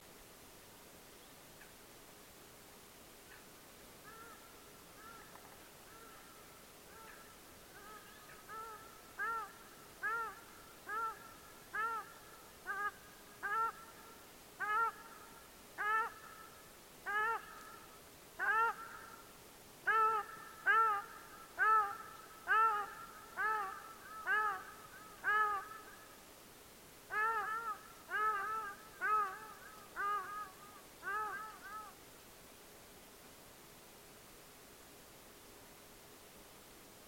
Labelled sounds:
Ruddy Shelduck (Tadorna ferruginea)
- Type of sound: call
- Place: Bulgan, Ömnögovi, Mongolia
- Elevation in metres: 1400
- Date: 2017-05-22 18:00